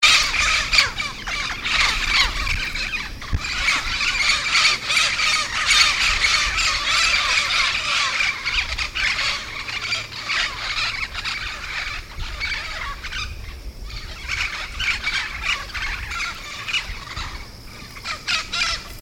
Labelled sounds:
Vinaceous-breasted Amazon (Amazona vinacea)
- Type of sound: alarm call, call, subsong
- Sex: female, male
- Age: adult
- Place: São Bento do Sul, São Bento do Sul, Santa Catarina, Brazil
- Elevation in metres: 900
- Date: 2020-04-03 08:05
- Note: Cerca de 30 papagaios que se juntava e separavam em menores grupos, que sobrevoavam os pinheirais na busca de alimento. Mas neste ano as Araucaria angustifolia tiveram um decréscimo de produção de 80% quando comparado ao ano anterior. As sementes deste ano foram polinizada a 20 meses atras, talvez seja neste momento o problema da atual baixa de produção das sementes que alimentam os papagaios. Espécie ameaçada de extinção